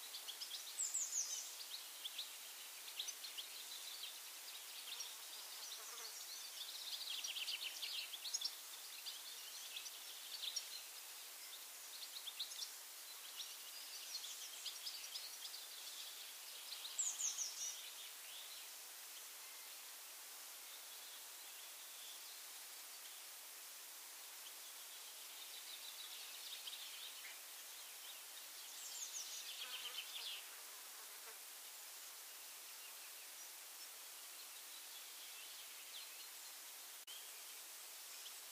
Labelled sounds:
European Goldfinch (Carduelis carduelis)